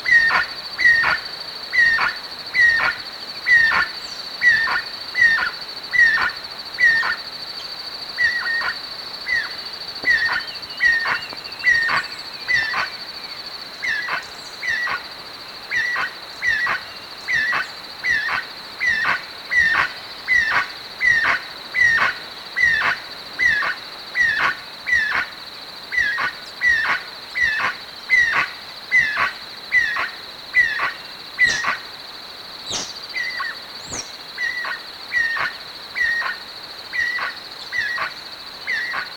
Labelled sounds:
Red-faced Guan (Penelope dabbenei)
- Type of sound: call